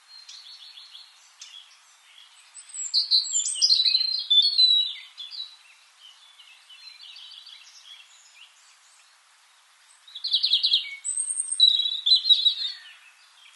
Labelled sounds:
European Robin (Erithacus rubecula)
- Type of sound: song